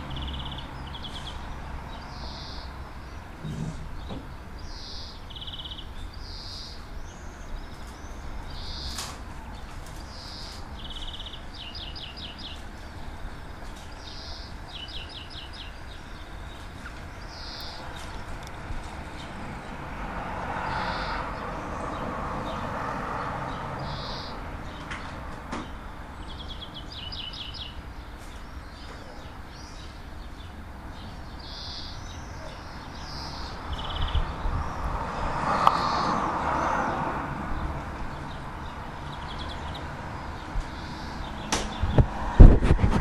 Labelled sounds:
European Greenfinch (Chloris chloris)
- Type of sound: song